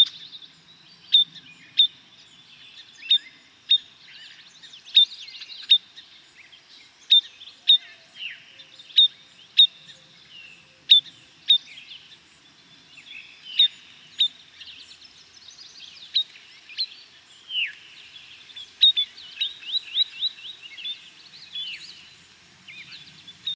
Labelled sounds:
Spotted Sandpiper (Actitis macularius)
- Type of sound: call